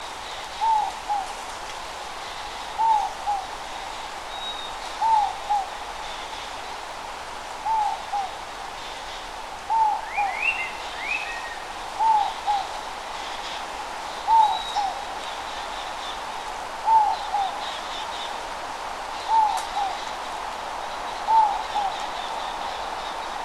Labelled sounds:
Inca Dove (Columbina inca)
- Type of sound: song
- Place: Barranca el Choncho, Jalisco, Mexico
- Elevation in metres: 200
- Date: 2002-03-29 10:30
- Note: ID certainty 100%. (Archiv. tape 143 side B track 46 seq. A)